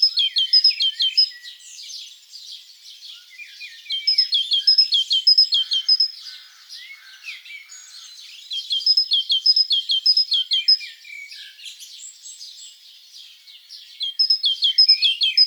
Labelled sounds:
Great Tit (Parus major)
- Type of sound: song